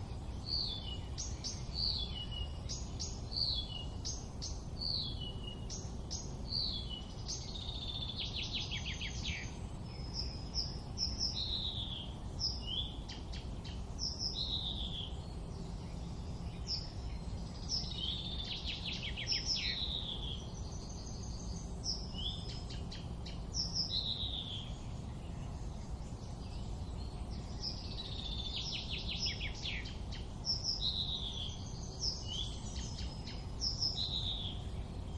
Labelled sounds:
Blyth's Reed Warbler (Acrocephalus dumetorum)